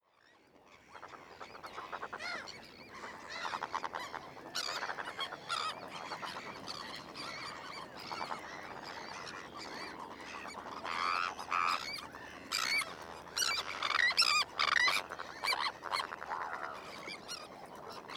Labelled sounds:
Sandwich Tern (Thalasseus sandvicensis)
- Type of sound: call
- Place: Goeree-Overflakkee, Zuid-Holland, Netherlands
- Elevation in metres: 0
- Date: 2020-05-24 08:00